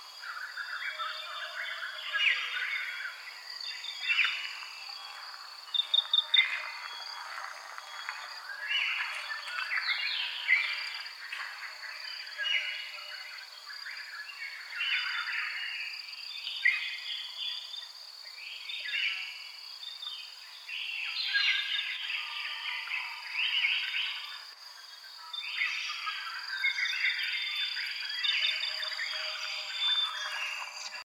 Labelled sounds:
Little Greenbul (Eurillas virens)